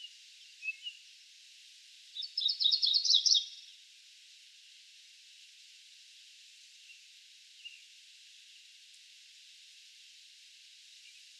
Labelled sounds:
MacGillivray's Warbler (Geothlypis tolmiei)
- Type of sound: song